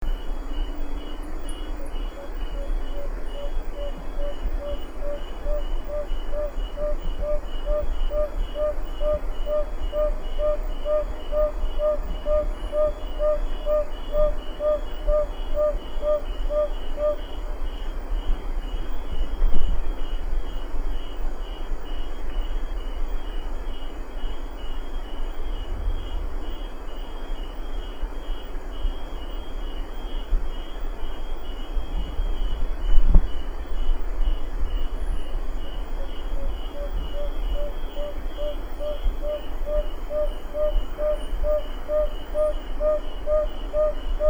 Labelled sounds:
Tawny-bellied Screech Owl (Megascops watsonii)
- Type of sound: song
- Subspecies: usta
- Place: Ramal Icuriã, Assis Brasil, Acre, Brazil
- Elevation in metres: 320
- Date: 2013-06-25 19:00